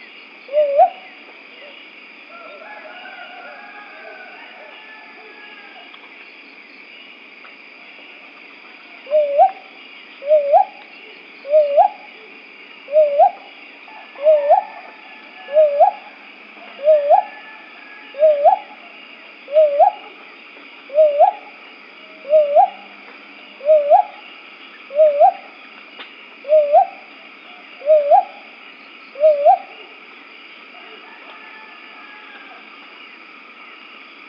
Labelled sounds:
Brown Hawk-Owl (Ninox scutulata)
- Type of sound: song